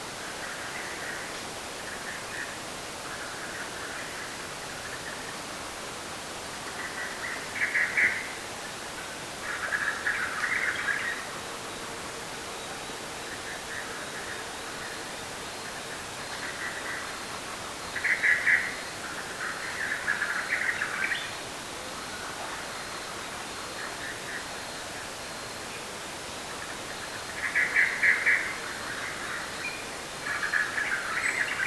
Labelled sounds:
Little Greenbul (Eurillas virens)
- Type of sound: song